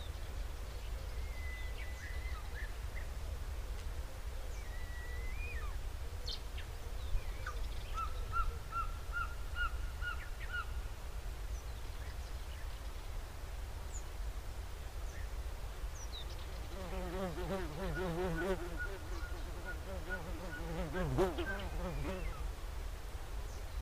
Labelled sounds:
Short-toed Snake Eagle (Circaetus gallicus)
- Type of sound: flight call
- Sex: female, male
- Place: cerca del pantano de la minilla, sevilla, andalucía, Spain
- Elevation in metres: 170
- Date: 2017-06-08
- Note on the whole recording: el hábitat consiste en un bosque mediterráneo abierto de encinas y alcornoques, con matorral de jara y algunas otras especies